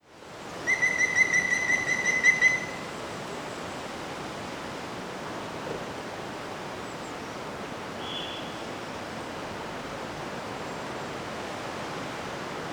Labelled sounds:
Levaillant's Woodpecker (Picus vaillantii)
- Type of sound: song
- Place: Centre de Camping, Ain Soltane, Ghardimaou, Gouvernorat de Jendouba, Tunisia
- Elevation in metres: 750
- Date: 2016-02-23 09:45